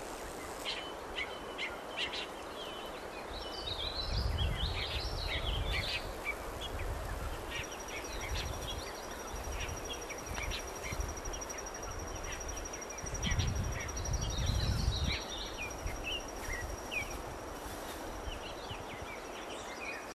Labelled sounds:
Yellow-tailed Oriole (Icterus mesomelas)
- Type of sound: call